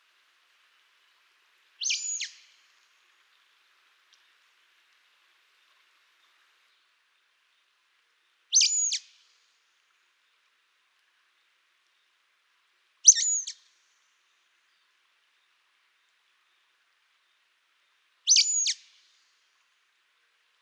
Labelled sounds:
Sulphur-bellied Flycatcher (Myiodynastes luteiventris)